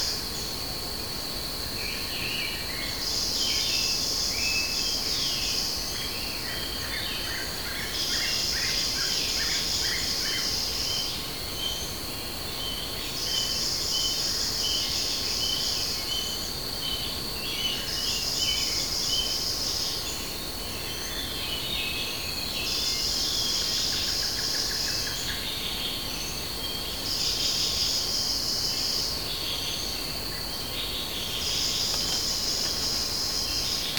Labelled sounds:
Chapin's Apalis (Apalis chapini)
- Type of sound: song